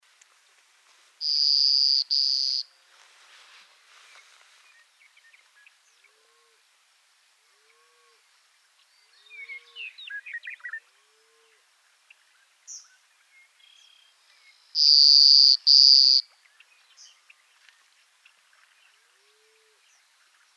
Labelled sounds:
Clay-colored Sparrow (Spizella pallida)
- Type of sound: song
- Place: Old Post No. 43 (near Fir Mountain), Division No. 3, Saskatchewan, Canada
- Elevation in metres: 850
- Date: 2014-06-08 07:01
- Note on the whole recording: 2nd recording of individual No 3